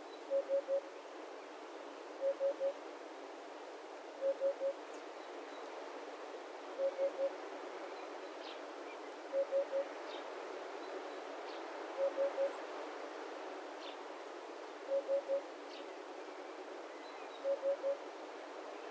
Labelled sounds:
Eurasian Hoopoe (Upupa epops)
- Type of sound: song